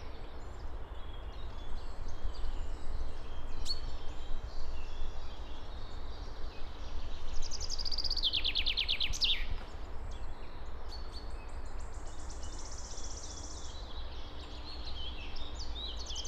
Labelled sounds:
Common Chaffinch (Fringilla coelebs)